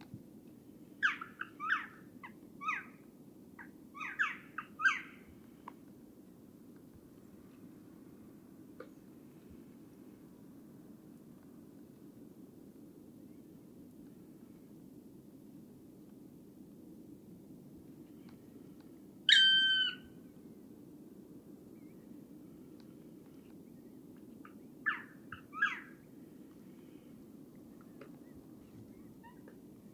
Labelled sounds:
Black Woodpecker (Dryocopus martius)